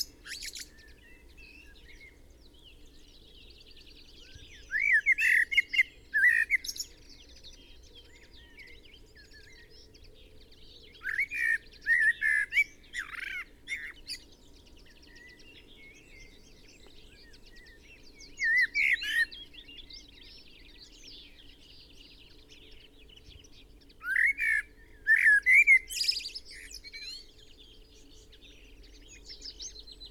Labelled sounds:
Common Blackbird (Turdus merula)
- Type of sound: song